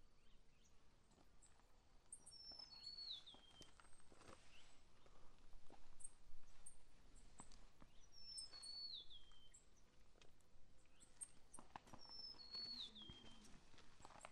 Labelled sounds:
Chestnut-bellied Mountain Tanager (Dubusia castaneoventris)
- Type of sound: song